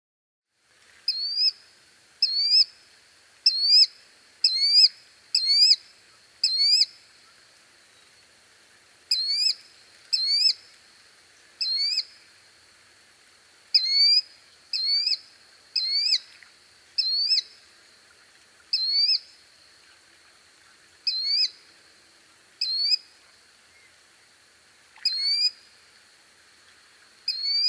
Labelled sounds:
Killdeer (Charadrius vociferus)
- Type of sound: call
- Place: Shiloh Marsh, Merritt Island National Wildlife Refuge, Volusia County, Florida, United States
- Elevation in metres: 0
- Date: 2014-02-25 08:35